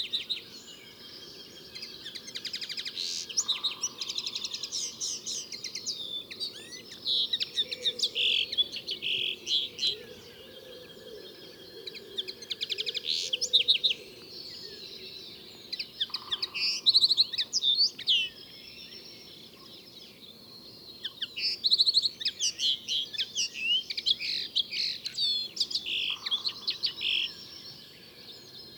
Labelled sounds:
Common Linnet (Linaria cannabina)
- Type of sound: song